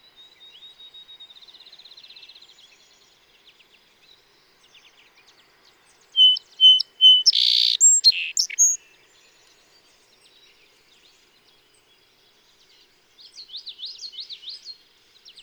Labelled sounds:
Song Sparrow (Melospiza melodia)
- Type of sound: song